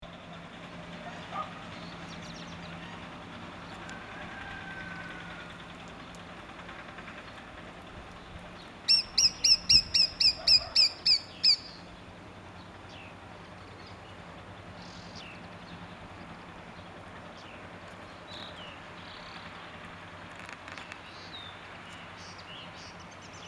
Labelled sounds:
Lesser Spotted Woodpecker (Dryobates minor)
- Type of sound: call
- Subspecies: minor
- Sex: male
- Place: Toky, Pidvolochys'kyi district, Ternopil's'ka oblast, Ukraine
- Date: 2017-03-16 10:22